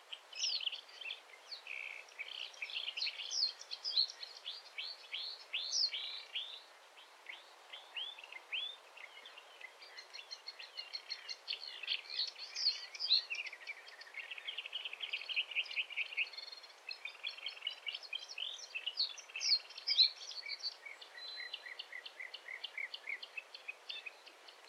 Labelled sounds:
Marsh Warbler (Acrocephalus palustris)
- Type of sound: song